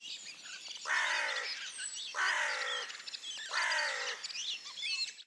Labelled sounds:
Hooded Crow (Corvus cornix)
- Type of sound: call
- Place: Gmina Urszulin (near Wólka Wytycka), Włodawa County, Lublin Voivodeship, Poland
- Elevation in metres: 170
- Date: 2024-03-20 6:15
- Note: edge meadow & alder forest